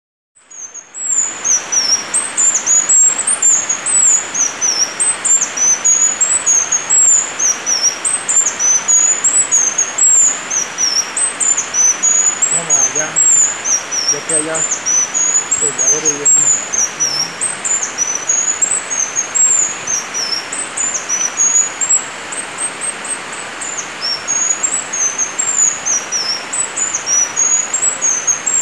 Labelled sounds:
Sooty-faced Finch (Arremon crassirostris)
- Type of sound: song
- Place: Monserrat, Coronado, San Jose, Costa Rica
- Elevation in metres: 1700
- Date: 2016-10-02 17:30